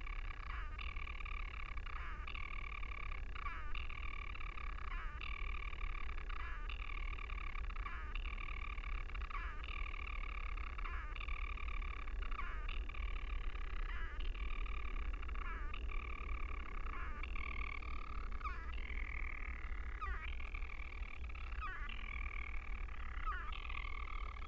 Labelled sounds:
European Storm Petrel (Hydrobates pelagicus)
- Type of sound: song